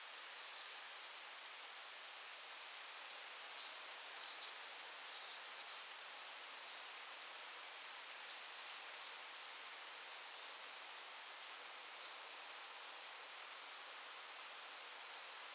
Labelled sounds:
Common Swift (Apus apus)
- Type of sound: flight call